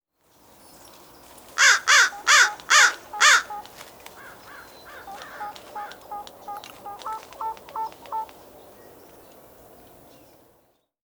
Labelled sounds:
American Crow (Corvus brachyrhynchos)
- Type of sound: call
- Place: Otay Lakes, San Diego Co., California, United States
- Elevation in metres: 140
- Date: 2023-10-07 07:19
- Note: a pair high in a tree